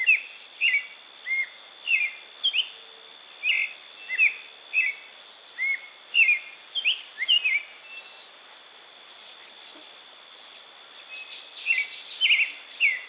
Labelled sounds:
Creamy-bellied Thrush (Turdus amaurochalinus)
- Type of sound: song